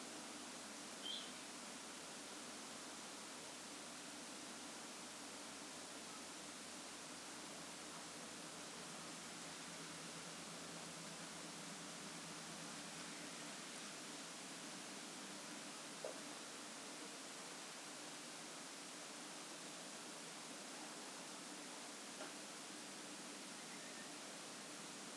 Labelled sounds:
Water Rail (Rallus aquaticus)
- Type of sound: nocturnal flight call
- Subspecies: aquaticus
- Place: Knott End-on-Sea, Fylde, Lancashire, England, United Kingdom
- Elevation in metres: 0
- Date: 2020-06-26 00:10